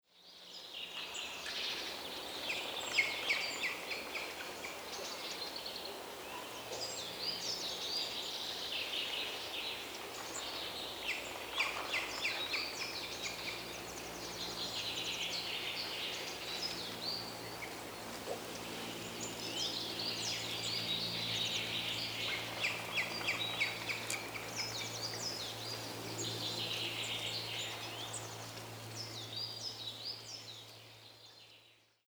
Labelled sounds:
Grey-headed Woodpecker (Picus canus)
- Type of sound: call
- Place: Naturpark Stromberg-Heuchelberg, Baden-Württemberg, Germany
- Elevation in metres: 380
- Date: 2015-03-09
- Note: Conflict call (0:02, 0:10, 0:22), probably because of my presence. Morning, deciduous forest